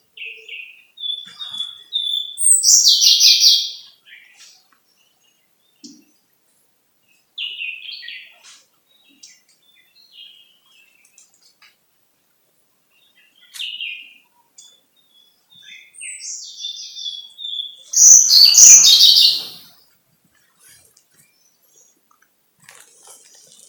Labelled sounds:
Indian Blue Robin (Larvivora brunnea)
- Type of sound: song
- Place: Bhima Shankar, Hill Top (near Nigdale), Pune, Maharashtra, India
- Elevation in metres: 900
- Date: 2021-11-10 08:30